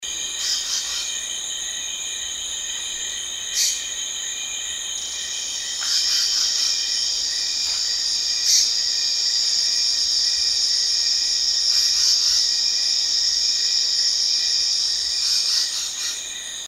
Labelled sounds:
Rufous-vented Paradise Flycatcher (Terpsiphone rufocinerea)
- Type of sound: call
- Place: Korup National Park, Cameroon
- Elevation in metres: 100
- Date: 2012-03-29
- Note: calling from a small tree at the entrance to Picathartes Knoll